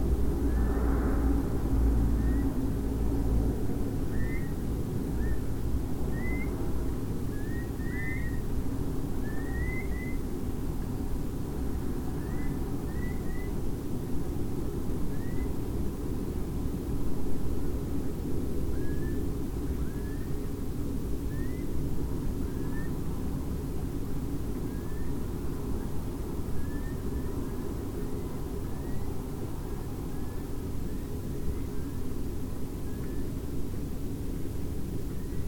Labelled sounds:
Eurasian Curlew (Numenius arquata)
- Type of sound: nocturnal flight call